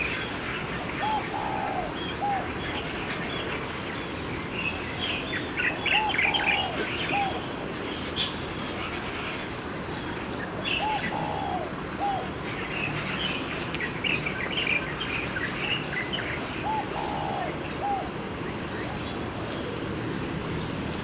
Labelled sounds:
Spotted Dove (Spilopelia chinensis)
- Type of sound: song
- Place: Jiji Wuchang Temple, Taiwan
- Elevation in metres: 240
- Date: 2020-10-29 07:30